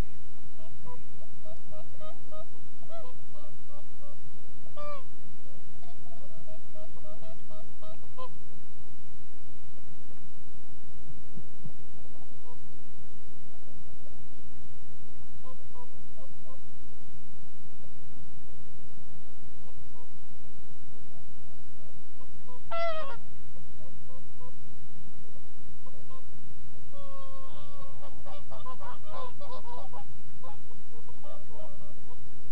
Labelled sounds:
Whooper Swan (Cygnus cygnus)
- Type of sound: nocturnal flight call